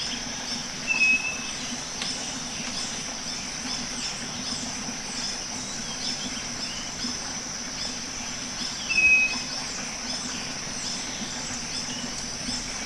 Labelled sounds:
Southern Nightingale-Wren (Microcerculus marginatus)
- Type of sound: song